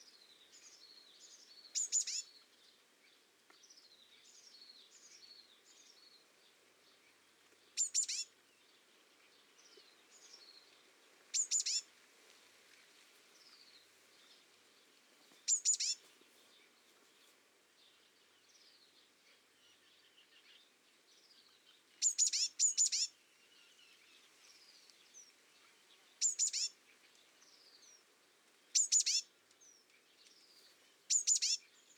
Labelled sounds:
Azure Tit (Cyanistes cyanus)